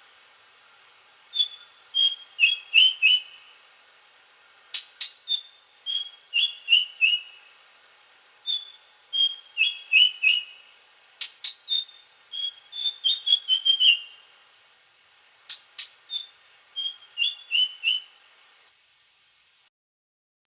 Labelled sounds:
Pale Blue Flycatcher (Cyornis unicolor)
- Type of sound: song